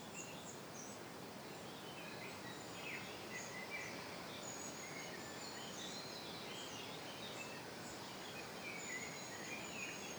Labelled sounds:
Spotted Flycatcher (Muscicapa striata)